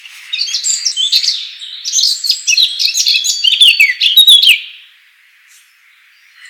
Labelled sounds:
Eurasian Blackcap (Sylvia atricapilla)
- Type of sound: song
- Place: Montferrier-sur-Lez, Hérault, Occitanie, France
- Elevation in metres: 40
- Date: 2017-03-29 07:00